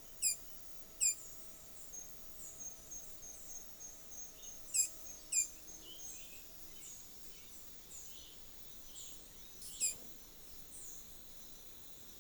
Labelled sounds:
Versicolored Emerald (Chrysuronia versicolor)
- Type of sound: song